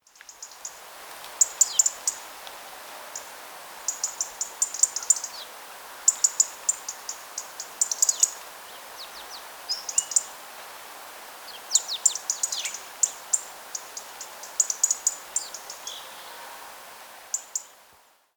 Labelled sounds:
European Robin (Erithacus rubecula)
- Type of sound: call
- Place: Tychy, Tychy, śląskie, Poland
- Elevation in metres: 260
- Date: 2019-01-11 10:00